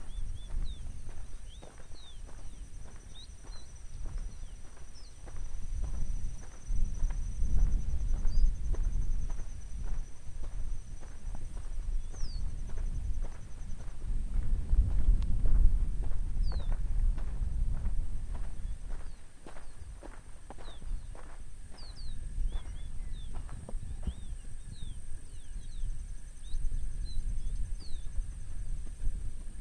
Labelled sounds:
Marsh Seedeater (Sporophila palustris)
- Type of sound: song